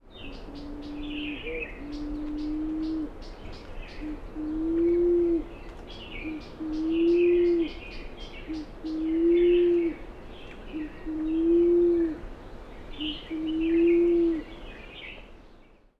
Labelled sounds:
Pink Pigeon (Nesoenas mayeri)
- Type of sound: song
- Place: Alexandra Falls, Black River Gorges National Park, Savanne District, Mauritius
- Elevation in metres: 700
- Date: 2017-10-03 11:40
- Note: Same bird as XC463454, XC463455 and XC463457. Low-pass filtered (1000Hz, 6dB)